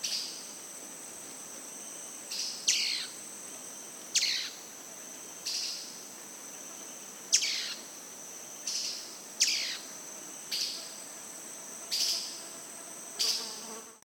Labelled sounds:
White-plumed Antbird (Pithys albifrons)
- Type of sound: call